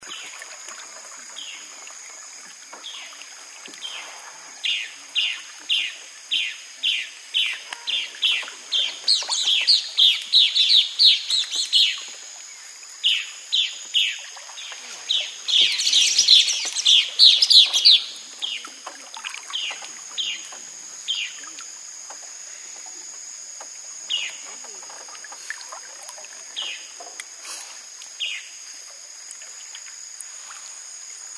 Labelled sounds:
Three-striped Flycatcher (Conopias trivirgatus)
- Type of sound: song
- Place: PN Jau 2, State of Amazonas, Brazil
- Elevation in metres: 20
- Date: 2015-09-14 17:00
- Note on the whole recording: Response to playback by four birds about 15m up in crowns of trees on flooded river island beside main river. They fluttered their wings over their backs during the most excited bouts of vocalizing